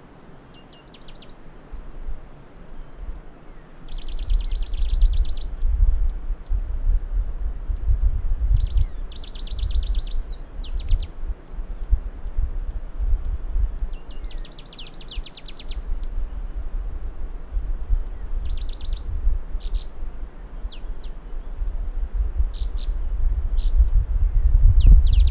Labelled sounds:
Cinnamon Bracken Warbler (Bradypterus cinnamomeus)
- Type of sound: song